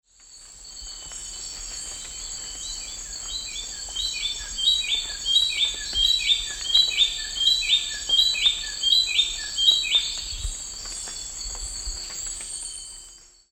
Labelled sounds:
Stripe-throated Wren (Cantorchilus leucopogon)
- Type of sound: song
- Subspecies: leucopogon
- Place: Esmeraldas: Playa de Oro, village and vicinity, Río Santiago, Ecuador
- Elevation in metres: 80
- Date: 1997-08-16